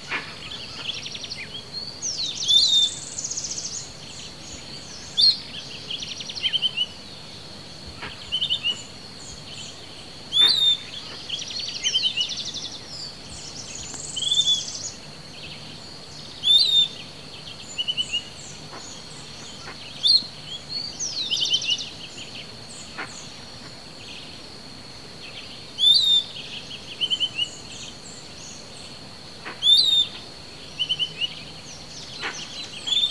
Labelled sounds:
Piratic Flycatcher (Legatus leucophaius)
- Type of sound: song